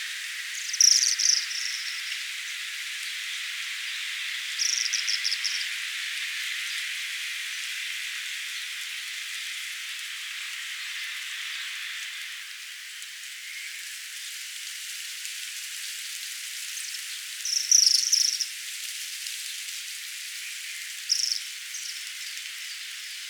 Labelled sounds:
African Palm Swift (Cypsiurus parvus)
- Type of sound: call
- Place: Research Flats on campus, University of Dar es salaam, Tanzania
- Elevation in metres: 100
- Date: 2018-10-27 12:28
- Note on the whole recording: Volume increase and high pass applied with Audacity